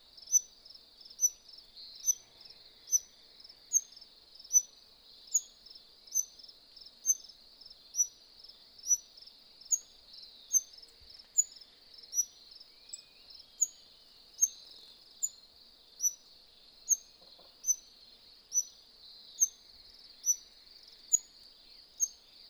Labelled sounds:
Blue-throated Mountaingem (Lampornis clemenciae)
- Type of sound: song